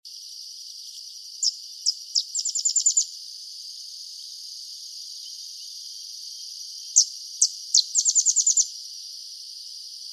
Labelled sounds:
Sedge Wren (Cistothorus stellaris)
- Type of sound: song
- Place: Upper Moreland Township (near Bryn Athyn), Montgomery County, Pennsylvania, United States
- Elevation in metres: 80
- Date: 2012-08-31 06:14